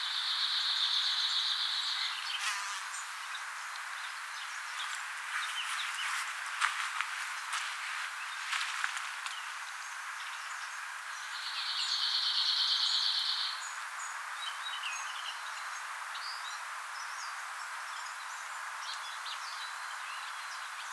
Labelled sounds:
Arctic Warbler (Phylloscopus borealis)
- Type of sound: song